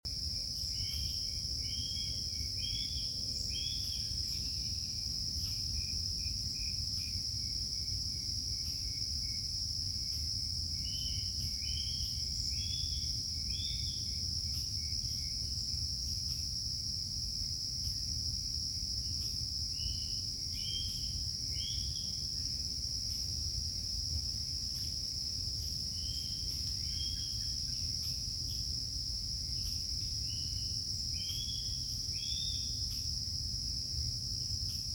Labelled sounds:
Red-tailed Hawk (Buteo jamaicensis)
- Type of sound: call
- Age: juvenile
- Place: Kurtz Township (near Briarwood), Cass County, North Dakota, United States
- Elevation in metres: 260
- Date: 2023-09-04 09:24
- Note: Juvenile bird calling steadily from nearby tree top in fairly heavy wooded area